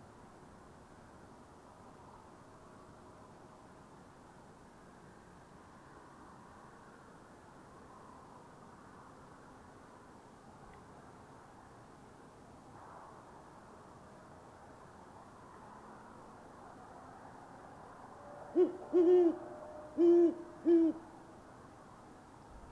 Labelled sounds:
Great Horned Owl (Bubo virginianus)
- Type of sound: song